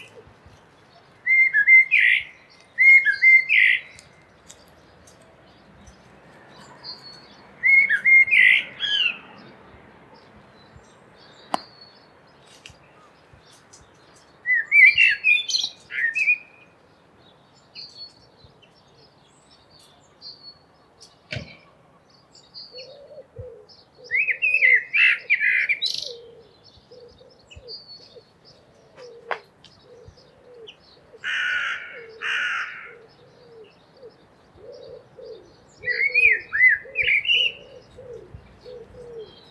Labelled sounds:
Common Blackbird (Turdus merula)
- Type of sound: song